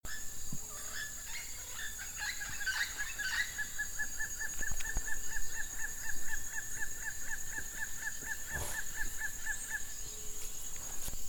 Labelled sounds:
Grey-headed Kite (Leptodon cayanensis)
- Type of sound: song
- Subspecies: cayanensis
- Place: Bosque del Rio Tigre Lodge, Osa Peninsula, Costa Rica
- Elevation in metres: 80
- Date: 2020-03-06 10:00